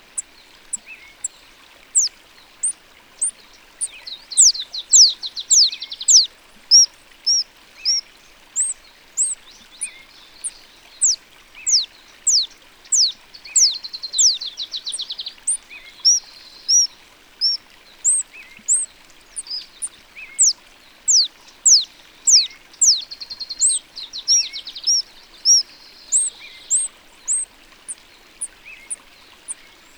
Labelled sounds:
White-browed Hemispingus (Kleinothraupis auricularis)
- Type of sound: dawn song